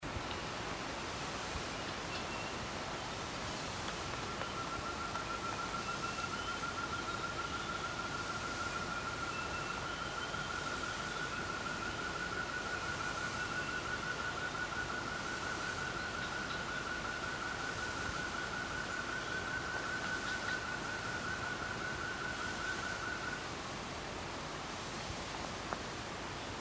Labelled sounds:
Barred Antthrush (Chamaeza mollissima)
- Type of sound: song
- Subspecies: mollissima
- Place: Zamora-Chinchipe: camp on Ventanilla-Christopher Parson trail, Reserva Tapichalaca, Ecuador
- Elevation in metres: 2500
- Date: 2005-09-07 10:00
- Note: Complete song. Upper montane forest